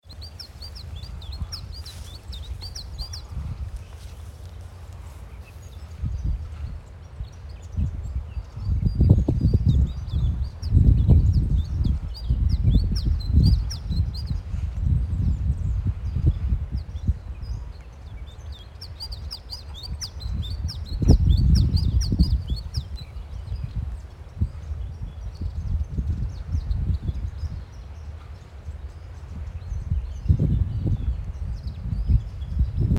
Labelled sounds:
Common Chiffchaff (Phylloscopus collybita)
- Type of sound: song
- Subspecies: tristis
- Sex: male
- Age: adult
- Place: Parco San Vito (near Sirmione), Provincia di Brescia, Lombardia, Italy
- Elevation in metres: 70
- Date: 2023-04-01 10:00